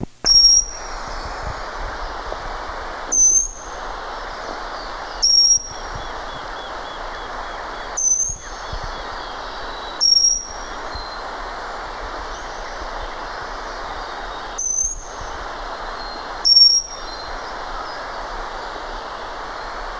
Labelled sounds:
Pygmy Cupwing (Pnoepyga pusilla)
- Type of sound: song
- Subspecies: everetti
- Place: Flores, Ruteng, Indonesia
- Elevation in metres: 1350
- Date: 1997-08-12